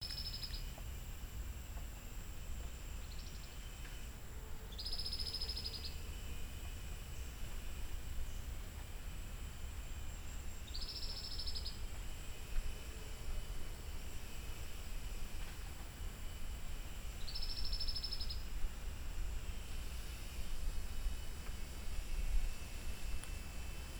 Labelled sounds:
Blue-crowned Manakin (Lepidothrix coronata)
- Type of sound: song
- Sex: female
- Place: Pipeline Road, Soberania National Park, Panama
- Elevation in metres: 70
- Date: 2017-03-03 07:48
- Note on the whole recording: Female manakin was singing in low shrubs. I approached to within about 8 m of her